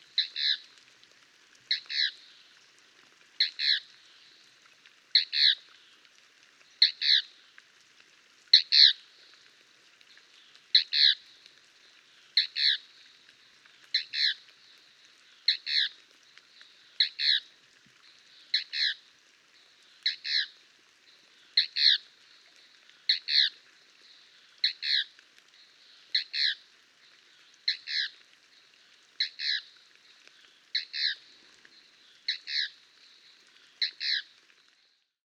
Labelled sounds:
White-browed Tapaculo (Scytalopus superciliaris)